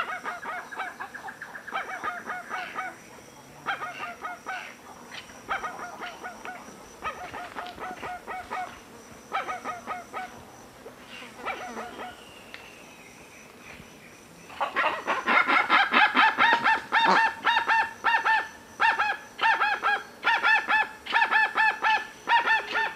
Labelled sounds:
Chestnut-bellied Guan (Penelope ochrogaster)
- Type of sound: alarm call